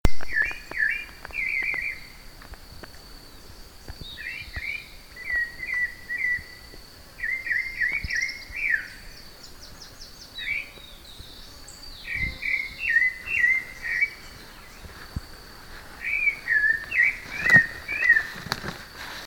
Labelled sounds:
Pale-breasted Thrush (Turdus leucomelas)
- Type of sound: song
- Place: Vereda Hormigas, Zetaquira, Boyacá, Colombia
- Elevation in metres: 1700
- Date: 2015-11-18 07:42